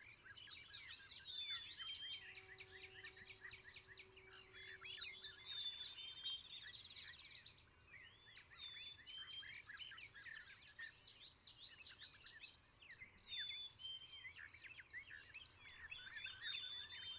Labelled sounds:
Blackpoll Warbler (Setophaga striata)